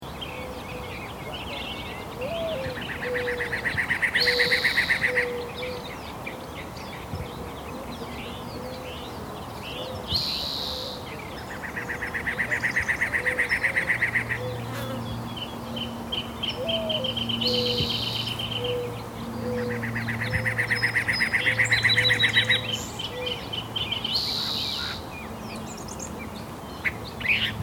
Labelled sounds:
Cactus Wren (Campylorhynchus brunneicapillus)
- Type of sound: song
- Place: Navajo Canyon Open Space Preserve, San Diego, San Diego County, California, United States
- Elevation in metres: 60
- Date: 2020-05-16 08:30